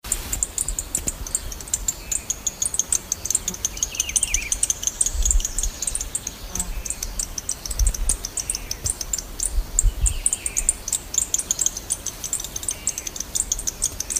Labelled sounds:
Little Thornbird (Phacellodomus sibilatrix)
- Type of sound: call
- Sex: female, male
- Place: Parque Nacional Chaco, Chaco, Argentina
- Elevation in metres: 80
- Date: 2016-11-21 12:30
- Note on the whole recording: Pair twittering from dense shrubbery in wet Chaco Quebrachal forest, about 5m away. Amplified with Audacity